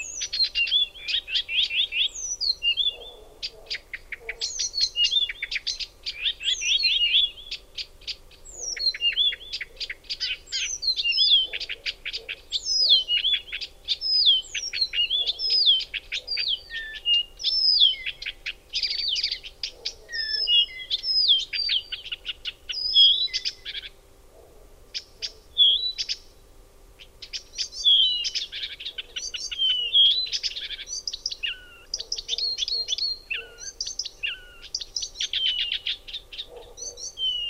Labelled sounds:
Blyth's Reed Warbler (Acrocephalus dumetorum)